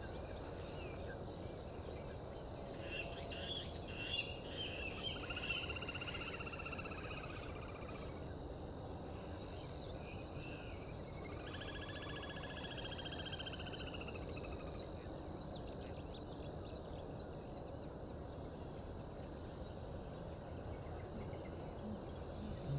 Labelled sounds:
Eurasian Bittern (Botaurus stellaris)
- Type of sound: song